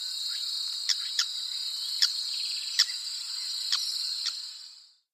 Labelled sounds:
Yellow-chinned Spinetail (Certhiaxis cinnamomeus)
- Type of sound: call
- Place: Reserva Ecológica de Guapi Açu (REGUA), RJ, Brazil
- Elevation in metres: 30
- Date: 2015-08-22 07:00